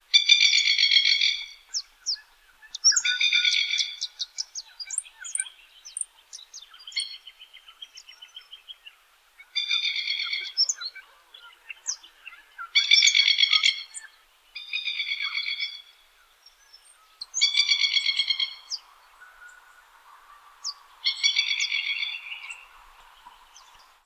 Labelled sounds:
Masked Lapwing (Vanellus miles)
- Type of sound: alarm call, call
- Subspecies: novaehollandiae
- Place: Quorrobolong, Cessnock City Council, New South Wales, Australia
- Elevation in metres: 160
- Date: 2015-08-29 13:30
- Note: Pair calling